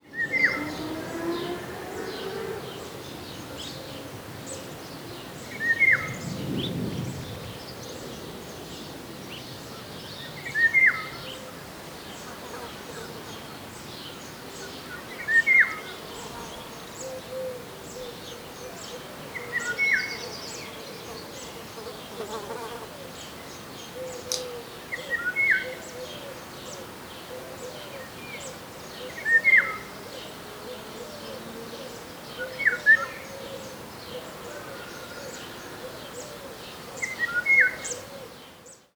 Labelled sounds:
Eurasian Golden Oriole (Oriolus oriolus)
- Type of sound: song
- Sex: male
- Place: Luz de Tavira (near Moncarapacho), Tavira, Faro District, Portugal
- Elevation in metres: 0
- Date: 2023-04-23 11:02